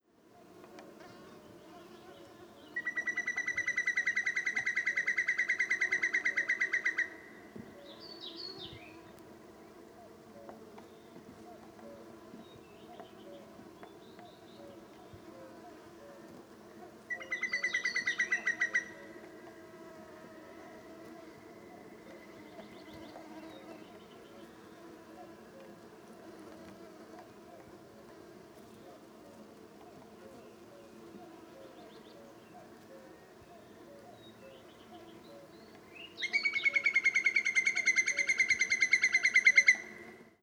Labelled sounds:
Eurasian Whimbrel (Numenius phaeopus)
- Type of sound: alarm call
- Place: Vajträsket, Lycksele Municipality, Västerbottens län, Sweden
- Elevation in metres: 360
- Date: 2019-06-16 21:30